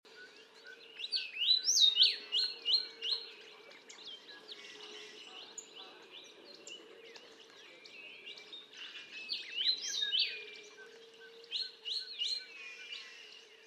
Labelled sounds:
Happy Wren (Pheugopedius felix)
- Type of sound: call, song
- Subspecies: pallidus
- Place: Panuco Road, Sinaloa, Mexico
- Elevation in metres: 600
- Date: 2019-04-22 06:57
- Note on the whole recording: interval shortened at 0:43 (better) and 1:18 and 3:27, after which four calls (thumb on comb) then more song; Individual No 1 recorded on this date (other is XC502053)